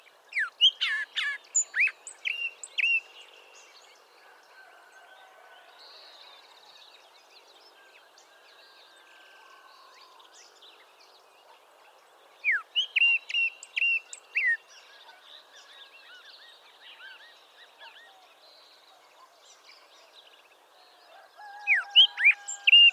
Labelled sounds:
Blue Mockingbird (Melanotis caerulescens)
- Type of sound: song
- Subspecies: caerulescens
- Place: San Pablo Etla, Oaxaca, Mexico
- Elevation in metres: 1700
- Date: 2021-04-09 07:00